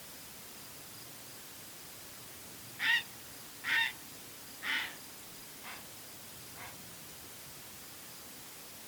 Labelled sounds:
Grey Heron (Ardea cinerea)
- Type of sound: call, flight call, nocturnal flight call
- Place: Monte do Roncanito, Mourão, Évora, Portugal
- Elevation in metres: 150
- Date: 2018-09-02 04:00